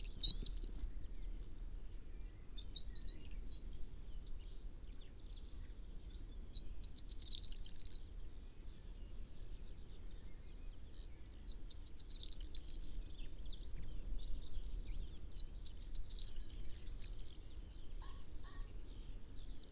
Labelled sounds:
Corn Bunting (Emberiza calandra)
- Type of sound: song
- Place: Ryedale District (near Helperthorpe), North Yorkshire, England, United Kingdom
- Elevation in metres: 90
- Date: 2011-04-03 08:05